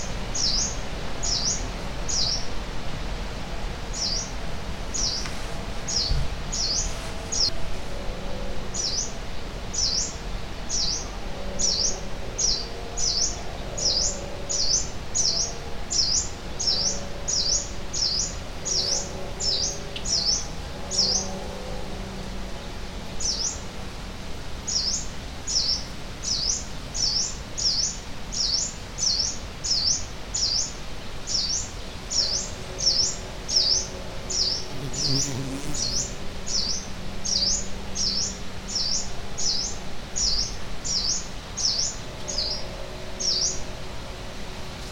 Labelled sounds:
Yellow-browed Warbler (Phylloscopus inornatus)
- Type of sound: call